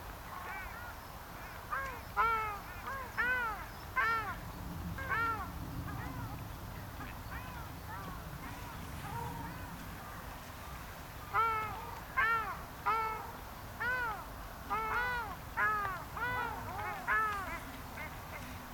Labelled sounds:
Ruddy Shelduck (Tadorna ferruginea)
- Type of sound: call
- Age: adult
- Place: Klingnauer Stausee, Switzerland
- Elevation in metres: 320
- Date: 2023-02-05 11:00